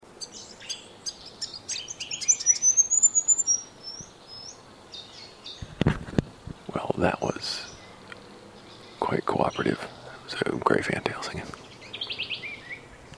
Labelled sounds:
Grey Fantail (Rhipidura albiscapa)
- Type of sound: song
- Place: Bedfordale, Western Australia, Australia
- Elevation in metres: 240
- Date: 2012-10-21 06:21
- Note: No mods, light forest. This recording was mislabeled as a western gerygone for quite some time, even though I call it a fantail in the recording itself, and my filename for the recording was "grey fantail for XC." Go figure